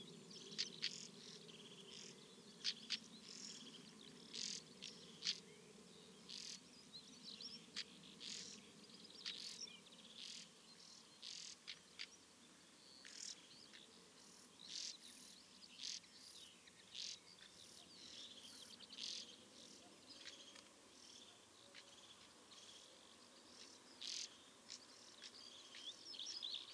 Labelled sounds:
European Stonechat (Saxicola rubicola)
- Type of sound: call